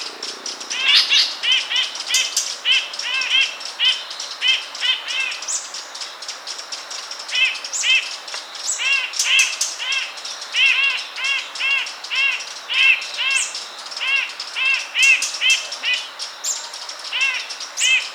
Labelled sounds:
Grey-eyed Bulbul (Iole propinqua)
- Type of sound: alarm call